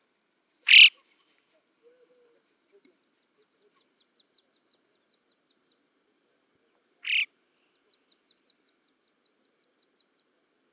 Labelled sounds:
Alpine Chough (Pyrrhocorax graculus)
- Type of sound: call, flight call
- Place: Le Reposoir, Haute-Savoie, Auvergne-Rhône-Alpes, France
- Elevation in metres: 2100
- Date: 2020-06-08 7:00